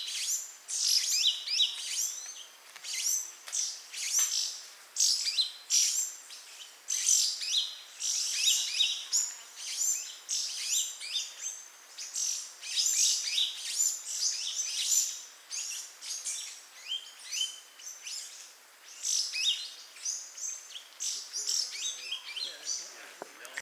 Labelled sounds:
Yellow-green Grosbeak (Caryothraustes canadensis)
- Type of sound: call